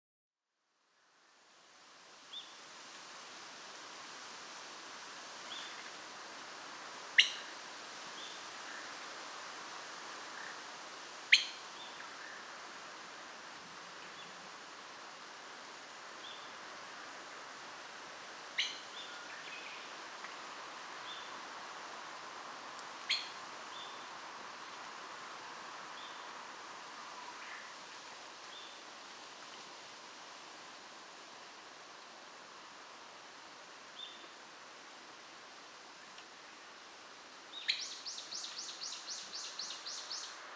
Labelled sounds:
Okinawa Woodpecker (Dendrocopos noguchii)